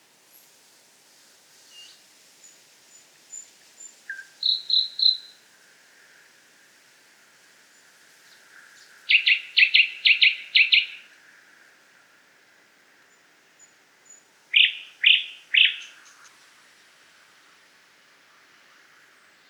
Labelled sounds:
Thrush Nightingale (Luscinia luscinia)
- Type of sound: song